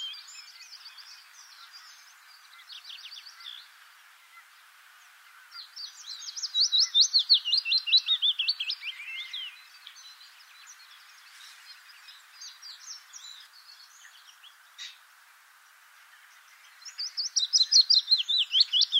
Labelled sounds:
Willow Warbler (Phylloscopus trochilus)
- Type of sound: song